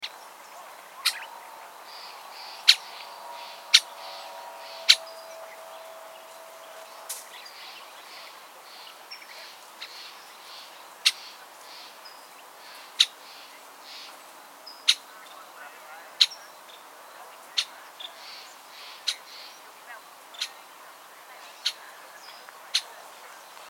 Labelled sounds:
California Thrasher (Toxostoma redivivum)
- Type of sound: call
- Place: United States Fremont Older Open Space Preserve, Santa Clara, California, United States
- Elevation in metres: 240
- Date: 2012-09-15 09:19